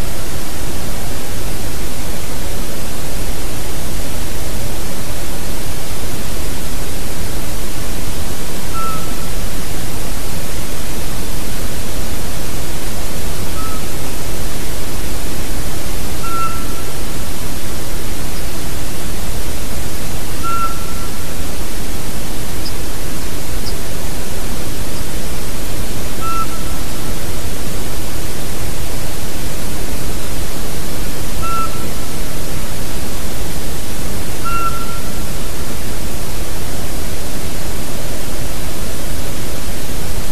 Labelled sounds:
Eurasian Pygmy Owl (Glaucidium passerinum)